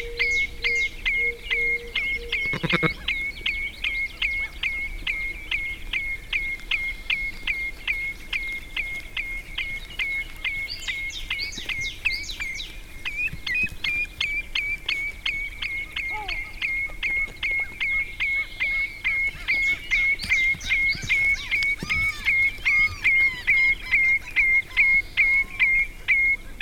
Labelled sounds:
Common Redshank (Tringa totanus)